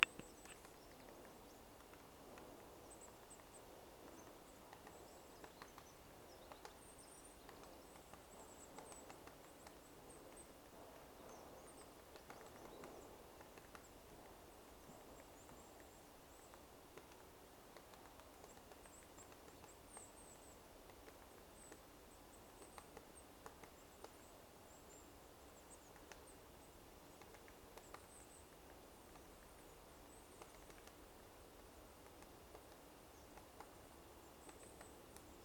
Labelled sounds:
Great Spotted Woodpecker (Dendrocopos major)
- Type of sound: knocking on wood
- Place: Kallvik, Helsinki, Uusimaa, Finland
- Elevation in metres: 10
- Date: 2019-09-27 10:50